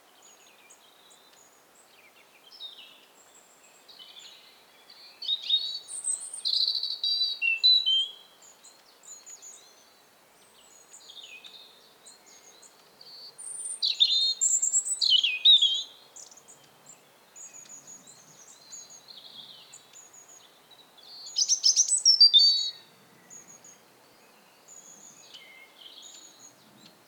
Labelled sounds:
European Robin (Erithacus rubecula)
- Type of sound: song